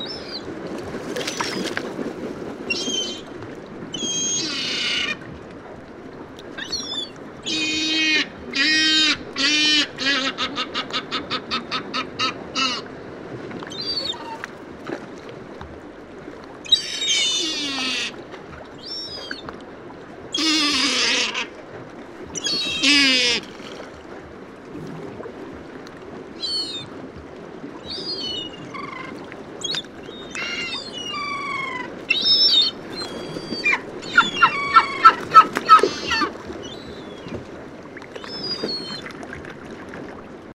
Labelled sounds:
Yellow-legged Gull (Larus michahellis)
- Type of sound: call